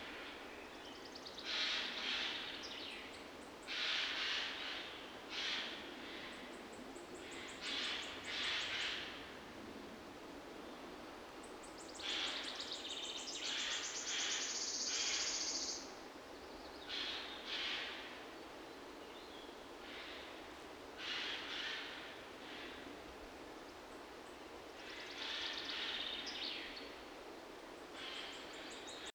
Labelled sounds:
Eurasian Jay (Garrulus glandarius)
- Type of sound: alarm call